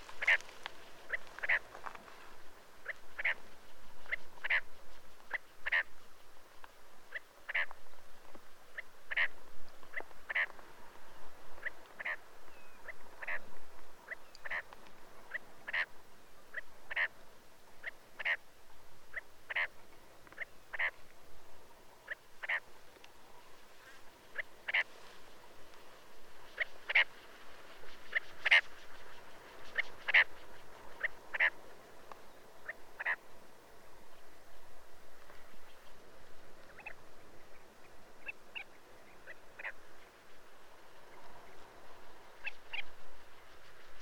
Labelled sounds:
Chestnut-bellied Sandgrouse (Pterocles exustus)
- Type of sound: flight call